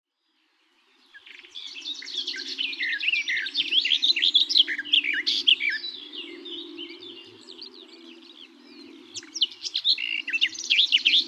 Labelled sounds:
Garden Warbler (Sylvia borin)
- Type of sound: song
- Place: Til-Châtel, Côte-d'Or, Burgandy, France
- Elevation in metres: 260
- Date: 2005-05-22 07:00